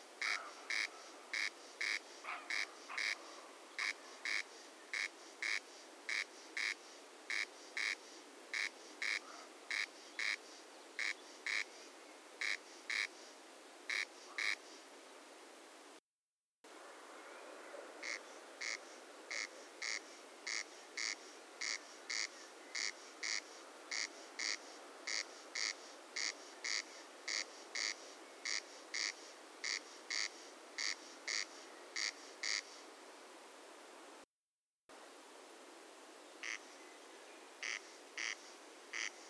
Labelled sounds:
Corn Crake (Crex crex)
- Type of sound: song